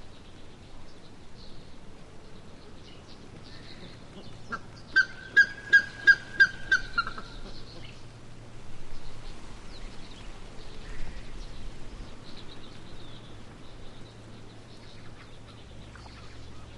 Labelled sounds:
Plumbeous Ibis (Theristicus caerulescens)
- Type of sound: song